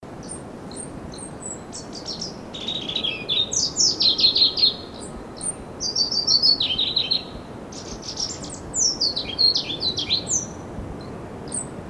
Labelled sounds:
Pallas's Leaf Warbler (Phylloscopus proregulus)
- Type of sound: song
- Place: Haarlem, Haarlem, Noord-Holland, Netherlands
- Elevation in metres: 0
- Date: 2019-04-16 09:30